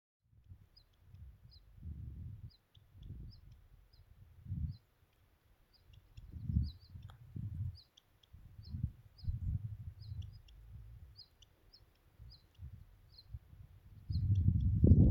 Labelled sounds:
Black Redstart (Phoenicurus ochruros)
- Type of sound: call
- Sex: female
- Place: Yushu, Qinghai, China
- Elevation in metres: 4700
- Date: 2023-06-23 15:25